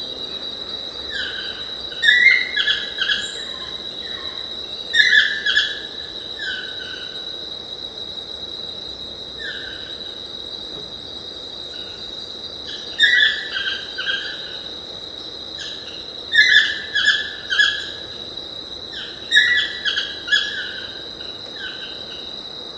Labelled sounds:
Yellow-throated Toucan (Ramphastos ambiguus)
- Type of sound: song